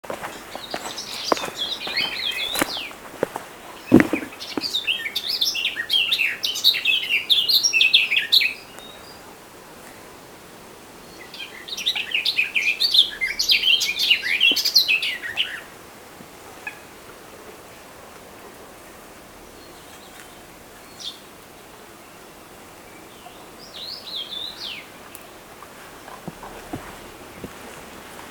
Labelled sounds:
Garden Warbler (Sylvia borin)
- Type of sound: song
- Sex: male
- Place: Cheboksary, gorod Cheboksary, Chuvashia Republic, Russian Federation
- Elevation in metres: 150
- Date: 2014-05-24 09:30